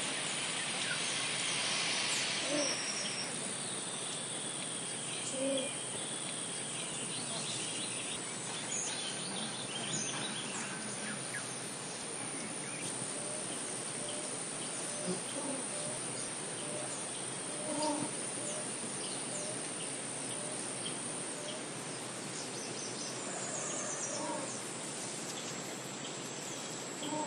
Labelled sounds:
Least Bittern (Ixobrychus exilis)
- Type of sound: song